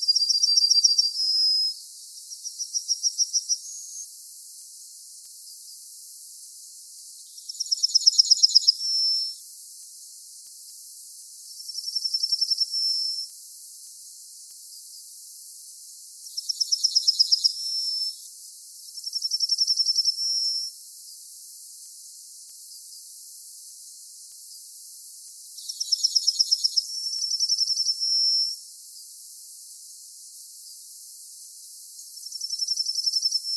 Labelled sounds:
Yellowhammer (Emberiza citrinella)
- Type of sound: song